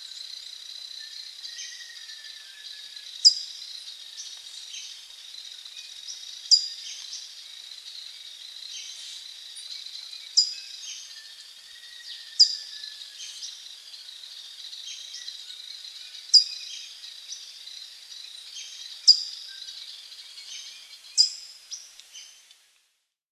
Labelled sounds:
Masked Crimson Tanager (Ramphocelus nigrogularis)
- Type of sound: call